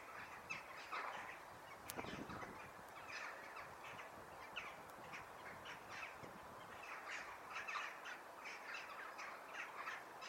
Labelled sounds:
Western Jackdaw (Coloeus monedula)